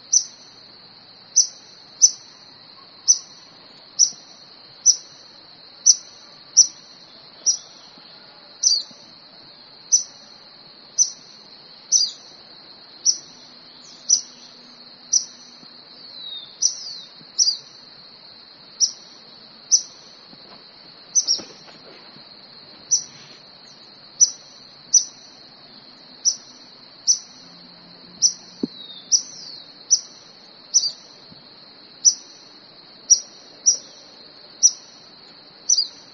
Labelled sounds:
Black Phoebe (Sayornis nigricans)
- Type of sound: song